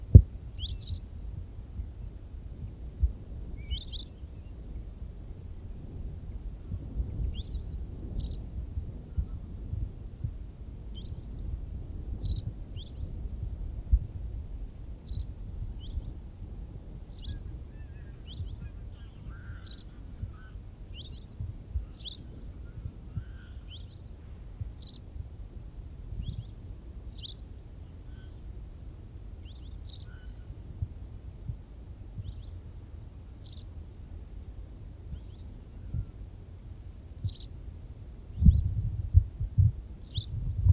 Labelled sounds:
White Wagtail (Motacilla alba)
- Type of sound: call
- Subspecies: alba
- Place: Herdla, Askøy, Vestland, Norway
- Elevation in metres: 20
- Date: 2022-08-26 10:00